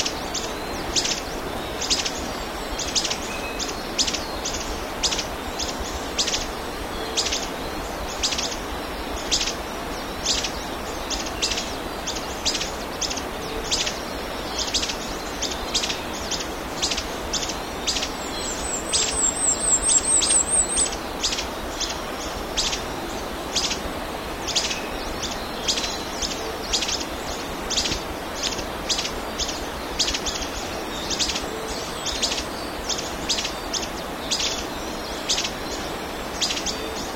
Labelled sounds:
White-throated Tyrannulet (Mecocerculus leucophrys)
- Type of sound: dawnsong